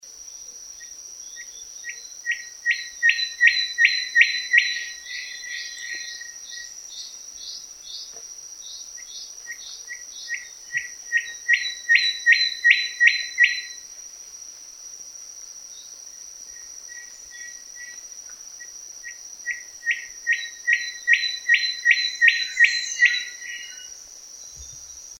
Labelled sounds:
Rusty-breasted Whistler (Pachycephala fulvotincta)
- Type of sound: song
- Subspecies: fulviventris
- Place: Sumba - forest patch km 51, Indonesia
- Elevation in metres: 650
- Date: 2015-06-15 08:30